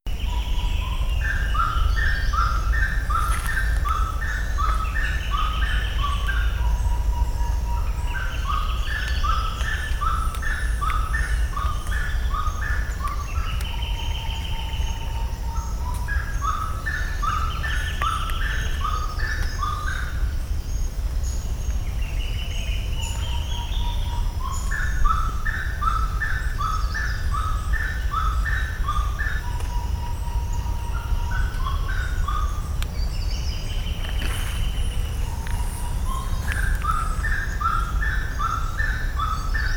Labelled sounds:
Grey-cowled Wood Rail (Aramides cajaneus)
- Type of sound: song
- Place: Old Gamboa Road, Panama Province, Panama
- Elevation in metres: 90
- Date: 2017-11-08 06:21
- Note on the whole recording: Probably some of the same individuals as in XC410784